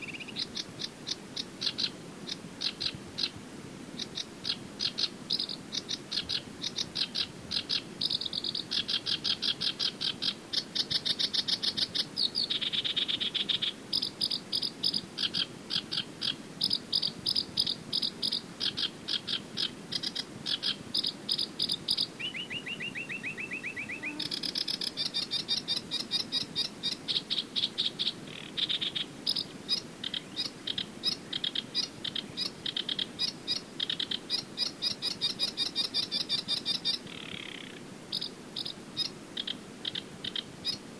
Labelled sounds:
Sedge Warbler (Acrocephalus schoenobaenus)
- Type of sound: song